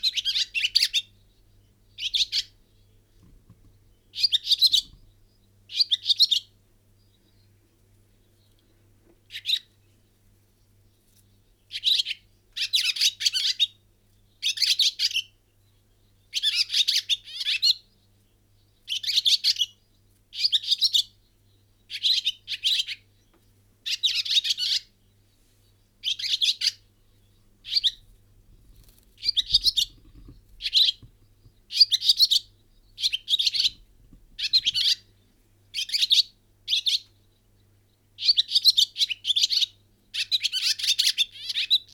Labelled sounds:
Barn Swallow (Hirundo rustica)
- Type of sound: song
- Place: Ryedale District (near Helperthorpe), North Yorkshire, England, United Kingdom
- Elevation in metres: 80
- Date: 2011-07-29 04:50